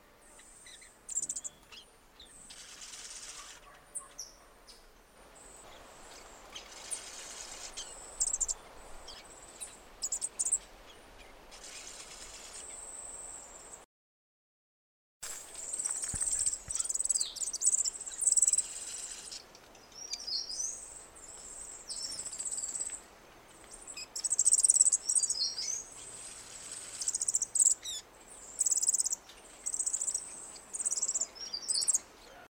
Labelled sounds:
Yellow-faced Grassquit (Tiaris olivaceus)
- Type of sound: song